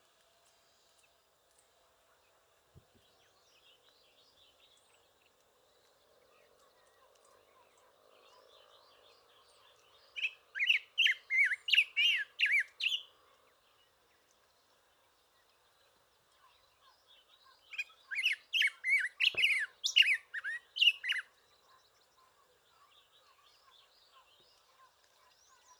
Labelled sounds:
Black-headed Grosbeak (Pheucticus melanocephalus)
- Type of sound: song